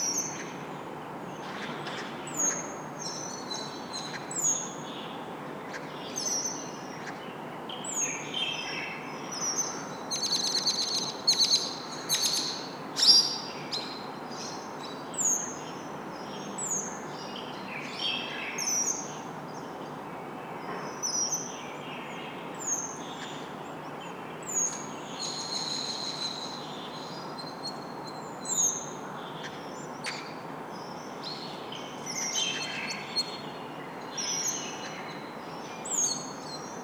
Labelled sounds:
Chinese Blackbird (Turdus mandarinus)